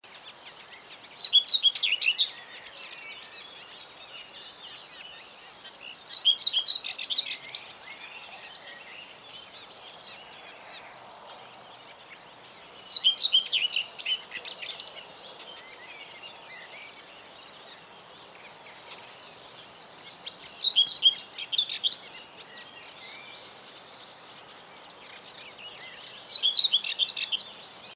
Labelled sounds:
Common Whitethroat (Curruca communis)
- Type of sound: song
- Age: adult
- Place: Way N of "Schwedter Querfahrt" from Lock to Oder, Germany
- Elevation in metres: 0
- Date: 2021-05-16 10:33
- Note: Sharing environment with Sylvia borin